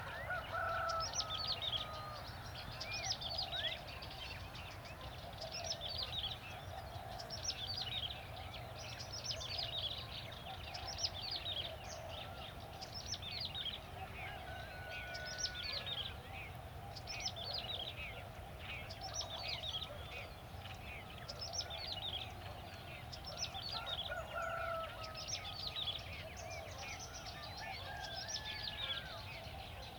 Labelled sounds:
Yellow-bellied Prinia (Prinia flaviventris)
- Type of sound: song
- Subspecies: sonitans
- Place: Shuanglihu Wetland, Taiwan
- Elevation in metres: 0
- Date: 2018-04-29 07:00